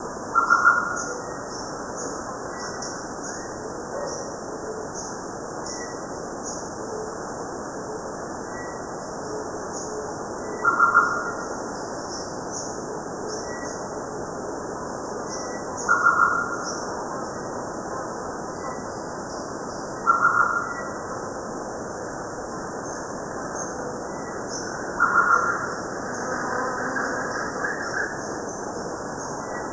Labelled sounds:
Fülleborn's Boubou (Laniarius fuelleborni)
- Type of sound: song
- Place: Dibililo camp, Mafwemiro forest, Mpwapwa, Dodoma Region, Tanzania
- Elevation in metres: 1972
- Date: 2019-06-08 06:49